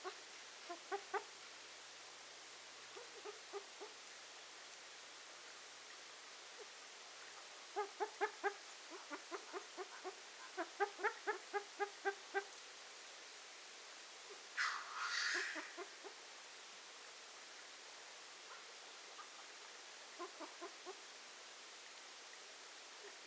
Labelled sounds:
Black Grouse (Lyrurus tetrix)